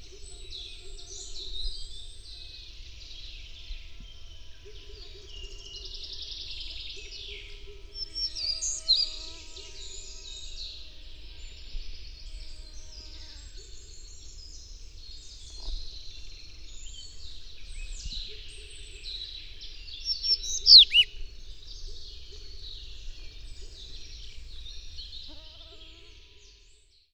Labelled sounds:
European Pied Flycatcher (Ficedula hypoleuca)
- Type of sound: song